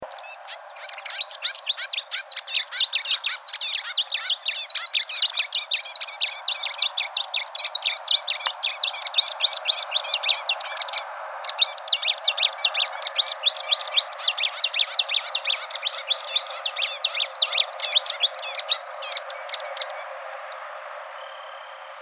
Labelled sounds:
Long-tailed Reed Finch (Donacospiza albifrons)
- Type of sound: song
- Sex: female, male
- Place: Morro do Pilar, Minas Gerais, Brazil
- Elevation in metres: 750
- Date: 2013-12-20 08:00